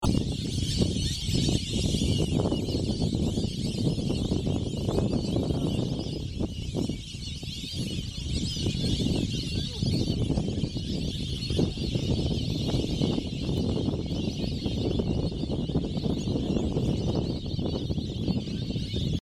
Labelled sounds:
White-faced Whistling Duck (Dendrocygna viduata)
- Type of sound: call
- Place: Hato El Cedral, Edo. Apure, Venezuela
- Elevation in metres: 50
- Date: 2012-12-27 16:00
- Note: about hundred birds calling from a small pond on the farm of Hato El Cedral - very strong wind on this day